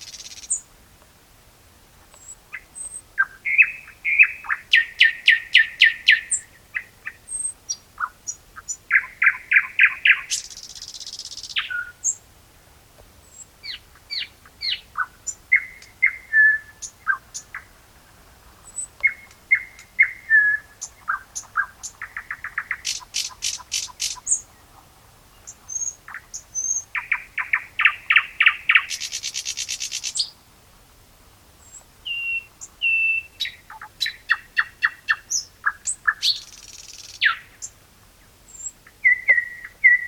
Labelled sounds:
Thrush Nightingale (Luscinia luscinia)
- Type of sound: song